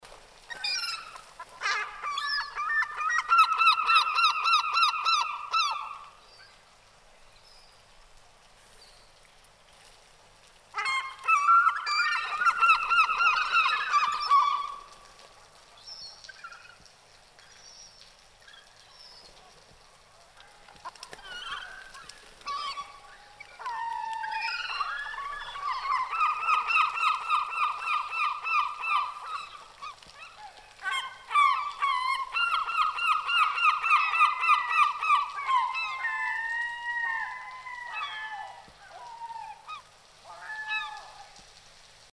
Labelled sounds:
European Herring Gull (Larus argentatus)
- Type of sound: call
- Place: Lochinver, Highland, Scotland, United Kingdom
- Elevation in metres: 0
- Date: 2009-02-23 12:00